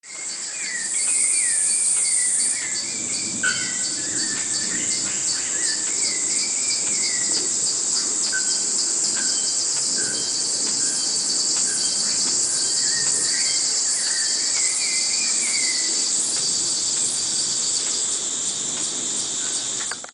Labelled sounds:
Blue-bellied Parrot (Triclaria malachitacea)
- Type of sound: song
- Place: Parque estadual do Jurupará, Brazil
- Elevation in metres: 550
- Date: 2011-02-17 8:30